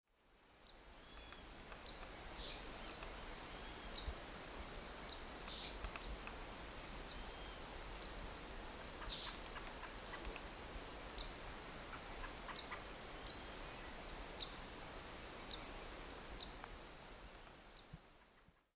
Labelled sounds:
Mottled Piculet (Picumnus nebulosus)
- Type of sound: song
- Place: Bom Jesus, Rio Grande do Sul, Brazil
- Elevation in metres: 1046
- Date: 2012-09-01 09:32